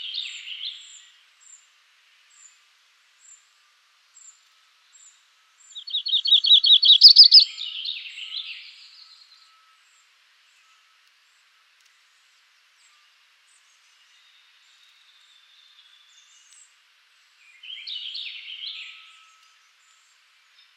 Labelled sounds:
Audubon's Warbler (Setophaga auduboni)